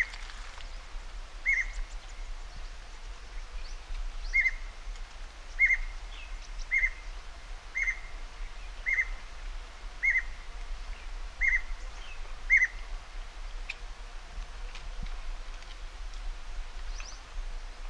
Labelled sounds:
Lesser Necklaced Laughingthrush (Garrulax monileger)
- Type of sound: call